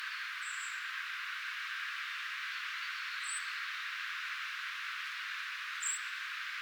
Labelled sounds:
Eyebrowed Thrush (Turdus obscurus)
- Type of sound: call
- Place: Baikal Ringing Station, Tankhoy, Irkutsk, Russian Federation
- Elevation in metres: 440
- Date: 2018-05-25 06:13